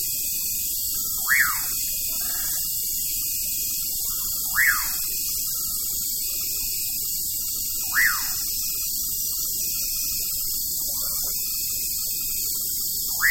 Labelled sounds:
Pauraque (Nyctidromus albicollis)
- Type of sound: song